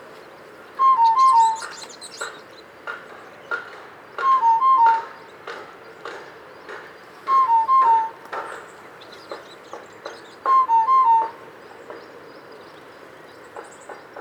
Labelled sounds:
Ethiopian Boubou (Laniarius aethiopicus)